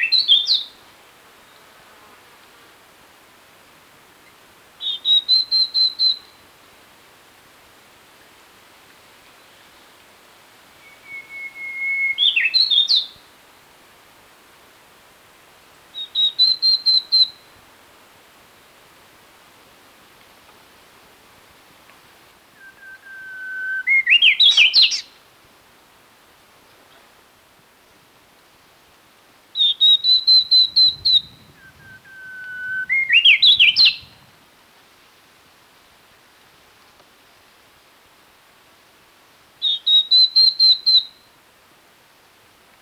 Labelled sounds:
Philippine Bush Warbler (Horornis seebohmi)